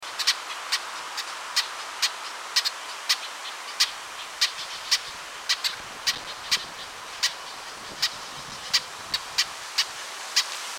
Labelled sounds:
Brewer's Blackbird (Euphagus cyanocephalus)
- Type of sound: call
- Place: San Luis Reservoir SRA--Basalt Campground, Merced County, California, United States
- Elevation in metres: 190
- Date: 2015-05-18 17:43